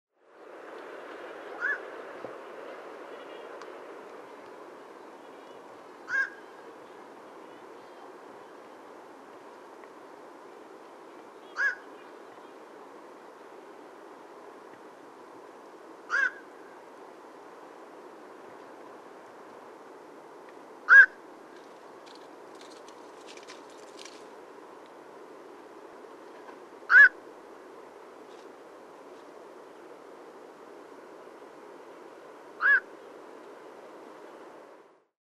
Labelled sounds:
Black-crowned Night Heron (Nycticorax nycticorax)
- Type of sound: call
- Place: Punta de Garajau, Madeira, Portugal
- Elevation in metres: 80
- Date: 2017-06-06 22:15
- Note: ID certainty 90%. Bird flying over in complete darkness. Both Black-crowned and Yellow-crowned Night-heron are vagrant in Madeira. Available flight calls of YCNH are typically raspier and slightly descending in pitch